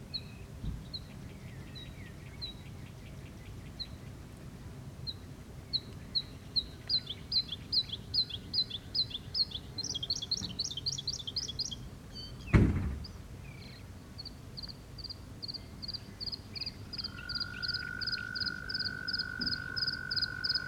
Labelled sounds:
Bluethroat (Luscinia svecica)
- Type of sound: song